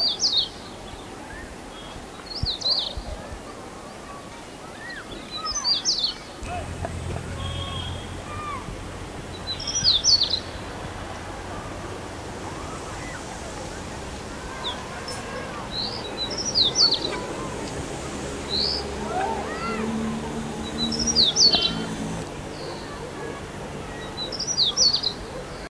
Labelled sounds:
Grey Bush Chat (Saxicola ferreus)
- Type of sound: song